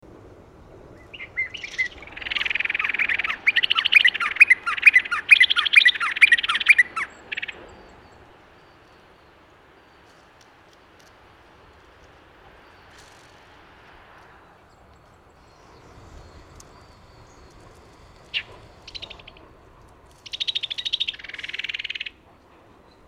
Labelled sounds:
Sclater's Wren (Campylorhynchus humilis)
- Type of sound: call, song
- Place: Zipolite, Oaxaca, Mexico
- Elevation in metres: 40
- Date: 2015-03-27 07:10
- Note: natural vocalization; song and call from a pair of birds moving through dense thornscrub